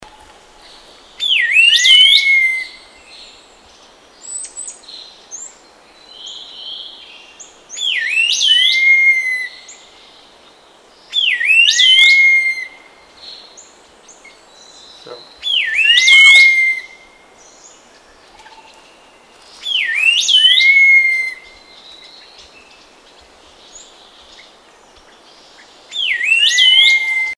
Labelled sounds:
Blue-winged Laughingthrush (Trochalopteron squamatum)
- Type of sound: call, song
- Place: Tingtibi, Zhemgang, Bhutan
- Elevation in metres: 550
- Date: 2012-11-13 13:00
- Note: Several birds sticking to cover on a thickly foliaged bank. This song after playback of XC114780